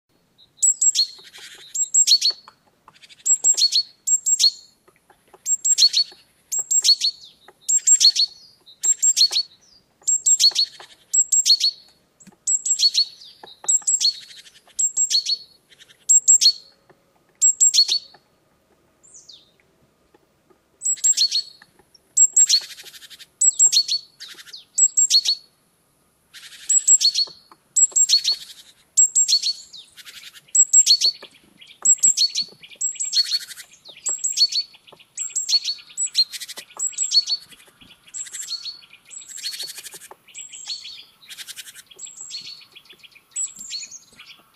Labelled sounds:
Great Tit (Parus major)
- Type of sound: call
- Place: Dahme-Spreewald (near Heidesee), Brandenburg, Germany
- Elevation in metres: 50
- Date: 2018-02-18 08:16